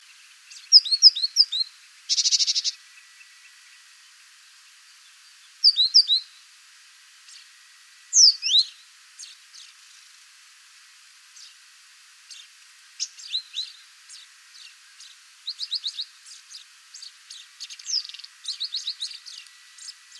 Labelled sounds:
Great Tit (Parus major)
- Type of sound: call, scolding call, song
- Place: Straumsbukta SNI, Norway
- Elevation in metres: 10
- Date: 2019-04-07 08:00
- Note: Zoom H5 Telinga mic without parabolic. Filter due to heatpump nearby